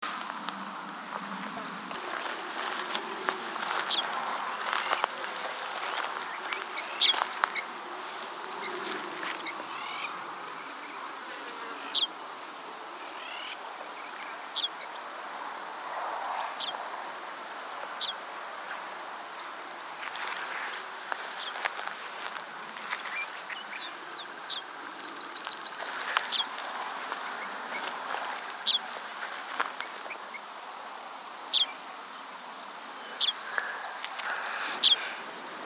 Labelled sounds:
Quailfinch (Ortygospiza atricollis)
- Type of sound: flight call
- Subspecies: digressa
- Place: Benfontijn Gamereserve, Lejweleputswa, Free State, South Africa
- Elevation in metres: 1200
- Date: 2013-01-19